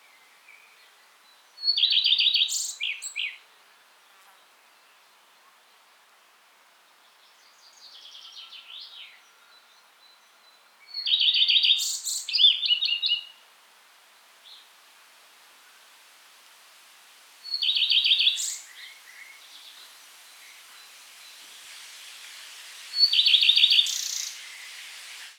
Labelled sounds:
Common Redstart (Phoenicurus phoenicurus)
- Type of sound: song